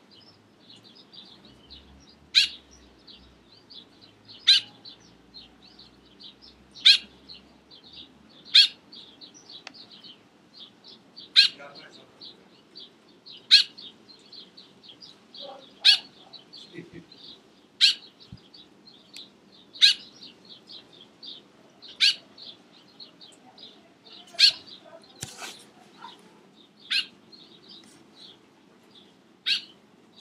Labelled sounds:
Austral Thrush (Turdus falcklandii)
- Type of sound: call